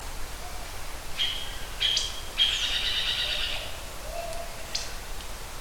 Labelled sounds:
White-spotted Woodpecker (Veniliornis spilogaster)
- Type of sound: call
- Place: Itatiaia National Park, Rio de Janeiro, Brazil
- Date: 2004-07-29 07:00
- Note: ID certainty 100%. (Archiv. tape 326 side A track 13 seq. A)